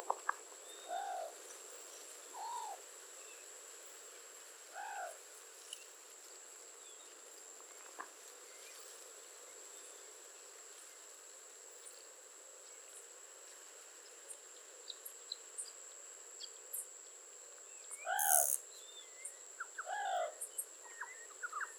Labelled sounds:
Azure Gallinule (Porphyrio flavirostris)
- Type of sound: call, song, subsong
- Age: adult
- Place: San Ramon (near Árbol Solo), Mamore, Departamento del Beni, Bolivia
- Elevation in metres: 140
- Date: 2024-01-08 16:11
- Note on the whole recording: We were not sure about the producer of these calls but saw Azure Gallinule in the same area. We were lucky that Daniel Lane was able to help us confirming this sound from the John Moore et al Ecuador DVD compilation